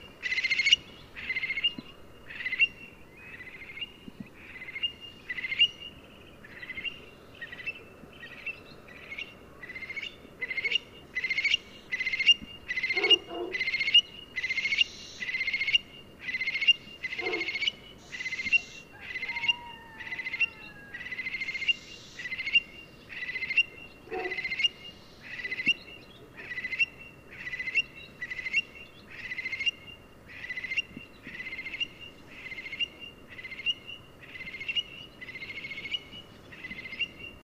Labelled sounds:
Eurasian Stone-curlew (Burhinus oedicnemus)
- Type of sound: call